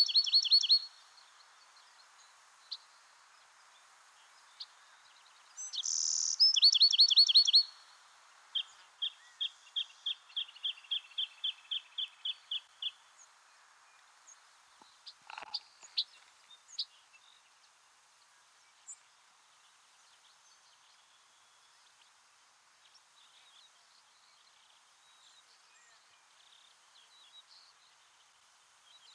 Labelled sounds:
Bewick's Wren (Thryomanes bewickii)